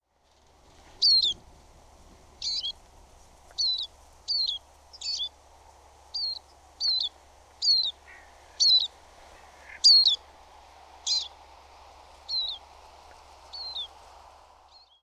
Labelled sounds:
Eurasian Siskin (Spinus spinus)
- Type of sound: flight call
- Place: Sandemar, Österhaninge, Södermanland, Sweden
- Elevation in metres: 10
- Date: 2019-10-13 08:19